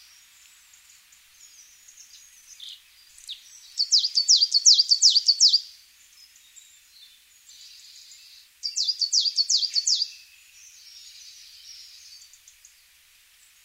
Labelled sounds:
Coal Tit (Periparus ater)
- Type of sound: song